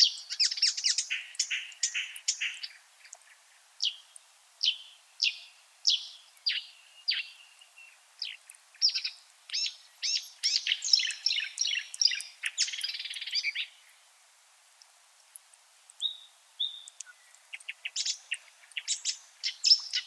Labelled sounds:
Marsh Warbler (Acrocephalus palustris)
- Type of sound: song